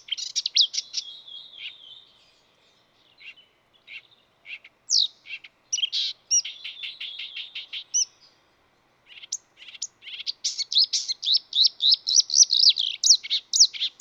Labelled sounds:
Marsh Warbler (Acrocephalus palustris)
- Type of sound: song